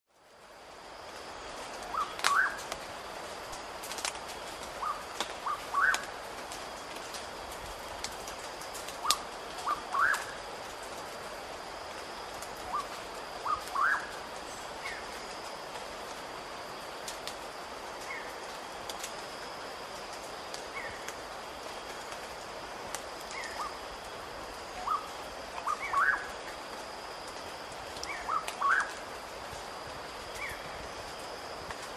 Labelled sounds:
Pauraque (Nyctidromus albicollis)
- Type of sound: song
- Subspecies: albicollis
- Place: Reserva Maicu, Nangaritza, Zamora Chinchipe, Ecuador
- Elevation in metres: 850
- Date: 2014-08-02 06:00